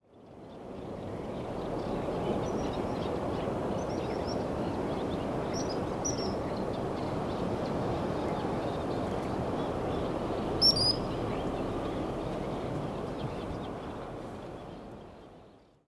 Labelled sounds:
Common Sandpiper (Actitis hypoleucos)
- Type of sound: call, flight call
- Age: adult
- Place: Sentina Natural Regional Reserve, San Benedetto del Tronto, AP, Italy
- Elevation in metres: 0
- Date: 2023-04-28 20:00
- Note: Arriving at a small pond